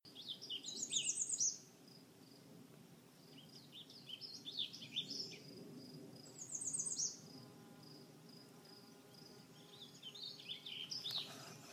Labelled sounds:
Warbling Vireo (Vireo gilvus)
- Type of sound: song
- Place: Ha Ha Lake, Wardner, East Kootenay, British Columbia, Canada
- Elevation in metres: 850
- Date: 2016-05-20 12:21